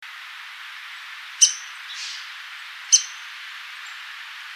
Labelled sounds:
Downy Woodpecker (Dryobates pubescens)
- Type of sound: call
- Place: Columbia Childrens Arboretum, Portland, Multnomah County, Oregon, United States
- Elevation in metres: 0
- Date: 2019-01-23 13:02